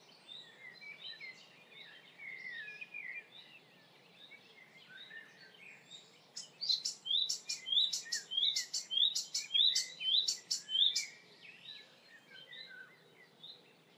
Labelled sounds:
Icterine Warbler (Hippolais icterina)
- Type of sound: song